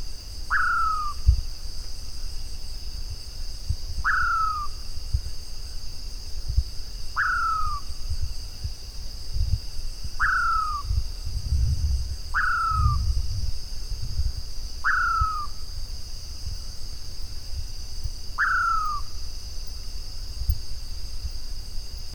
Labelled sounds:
Ocellated Poorwill (Nyctiphrynus ocellatus)
- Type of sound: song